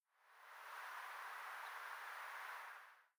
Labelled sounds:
Ortolan Bunting (Emberiza hortulana)
- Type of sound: nocturnal flight call
- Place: Poznań, Poznań, wielkopolskie, Poland
- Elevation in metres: 90
- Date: 2019-08-10 02:00
- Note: Plik call recorded by night. High Pass Filter (24dB/500Hz)